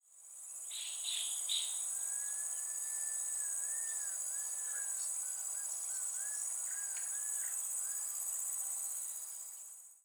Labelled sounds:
Little Green Pigeon (Treron olax)
- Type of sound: song
- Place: Taman Botani Shah Alam, Selangor, Malaysia
- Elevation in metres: 50
- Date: 2022-12-28 11:30